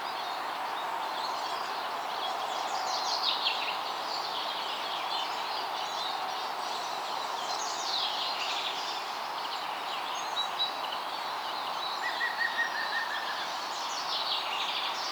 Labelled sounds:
Common Chaffinch (Fringilla coelebs)